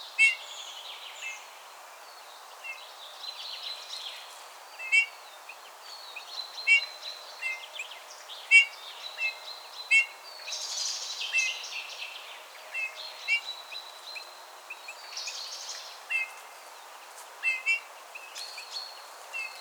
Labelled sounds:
Eurasian Bullfinch (Pyrrhula pyrrhula)
- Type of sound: call